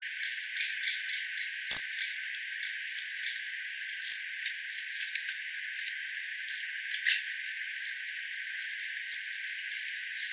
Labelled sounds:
European Pied Flycatcher (Ficedula hypoleuca)
- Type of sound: begging call
- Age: juvenile
- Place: Cheboksary, gorod Cheboksary, Chuvashskaya Respublika, Russian Federation
- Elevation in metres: 70
- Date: 2015-06-22 14:00